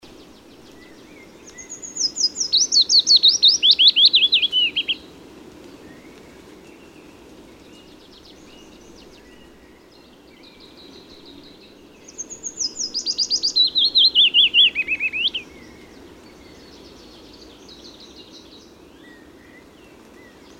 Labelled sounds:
Willow Warbler (Phylloscopus trochilus)
- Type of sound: song
- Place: Zielonka Forest Landscape Park (near Zielonka), Wielkopolskie Voivodeship, Poland
- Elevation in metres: 120
- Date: 2014-05-12 09:30